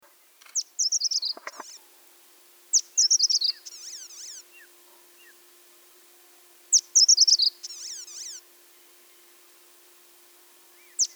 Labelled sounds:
Grey-sided Bush Warbler (Cettia brunnifrons)
- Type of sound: song
- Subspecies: umbratica
- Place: Mandala Road, Arunachal Pradesh, India
- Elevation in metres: 3000
- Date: 2013-04-24 07:21